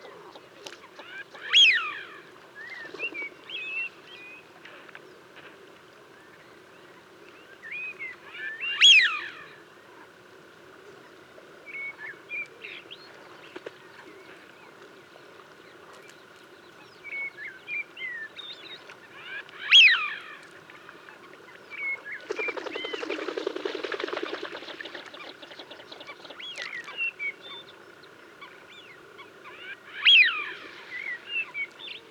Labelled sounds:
Eurasian Wigeon (Mareca penelope)
- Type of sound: call
- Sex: male
- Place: Zvejsola, Nagļu pagasts, Latvia
- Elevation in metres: 90
- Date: 2008-04-28 21:18